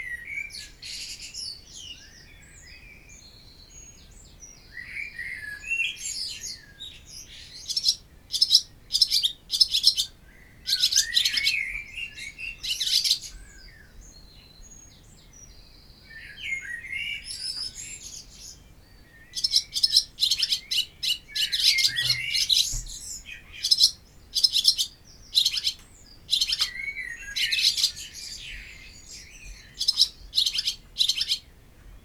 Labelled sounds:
Barn Swallow (Hirundo rustica)
- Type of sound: song